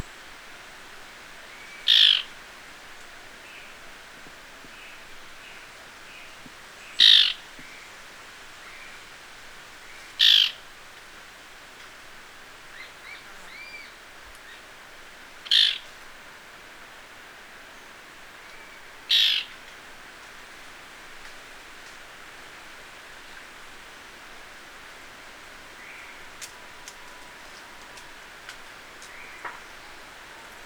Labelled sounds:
Dusky Antbird (Cercomacroides tyrannina)
- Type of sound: call
- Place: Pooks Hill Lodge (near Springfield), Cayo District, Belize
- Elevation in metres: 90
- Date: 2023-04-20 10:35